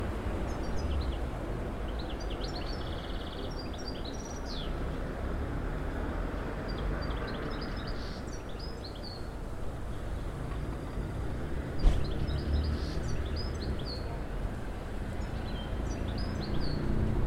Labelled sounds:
European Goldfinch (Carduelis carduelis)
- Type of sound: song
- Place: Baix Camp (near Cambrils), Tarragona, Catalunya, Spain
- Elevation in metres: 30
- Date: 2020-06-28 12:30